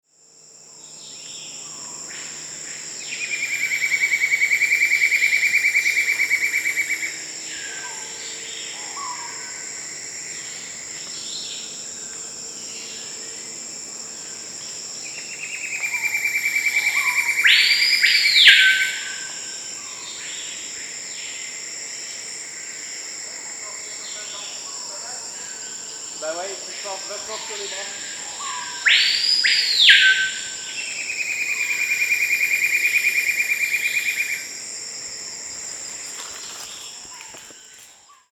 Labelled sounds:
Black-banded Woodcreeper (Dendrocolaptes picumnus)
- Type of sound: song
- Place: Papaïchton, Abattis Kottica, French Guiana
- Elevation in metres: 50
- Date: 2011-09-08